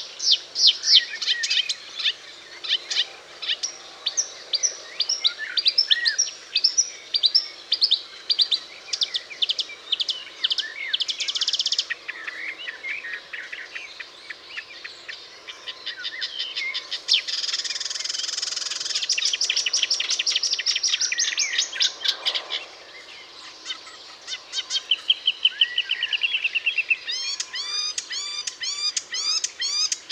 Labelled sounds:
Marsh Warbler (Acrocephalus palustris)
- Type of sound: song